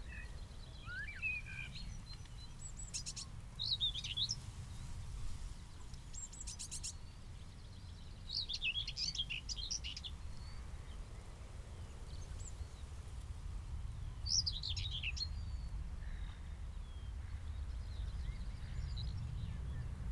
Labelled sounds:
Common Whitethroat (Curruca communis)
- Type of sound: song